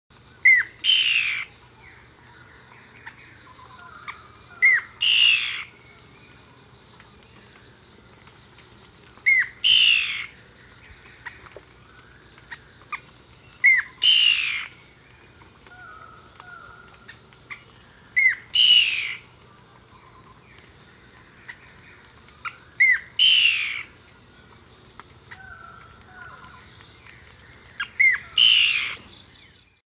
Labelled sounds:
Riparian Antbird (Cercomacroides fuscicauda)
- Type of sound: song
- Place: Reserva Extrativista Alto Juruá. Foz do Breu, Brazil
- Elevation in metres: 230
- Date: 1999-09-14 6:40
- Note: Low secondary vegetation beside river